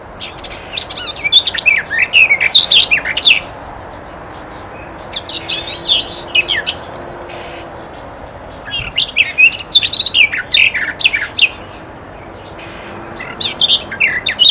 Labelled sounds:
Garden Warbler (Sylvia borin)
- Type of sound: song